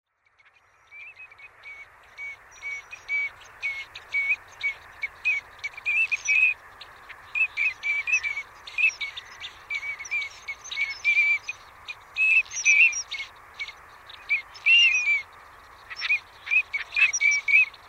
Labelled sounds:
Eurasian Teal (Anas crecca)
- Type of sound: song
- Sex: male
- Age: adult
- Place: Rainham Marshes RPSB, Essex, England, United Kingdom
- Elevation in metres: 0
- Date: 2023-01-22 09:00
- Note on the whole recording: Group of male Eurasian Teal displaying to a few females